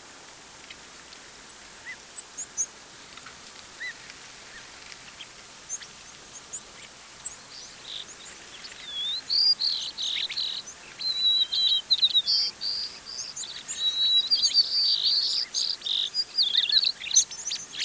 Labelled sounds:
White-crowned Sparrow (Zonotrichia leucophrys)